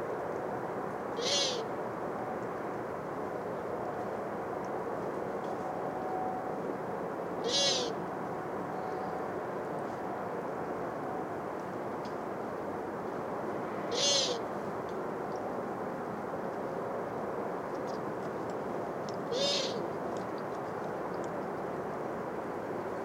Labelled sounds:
Long-eared Owl (Asio otus)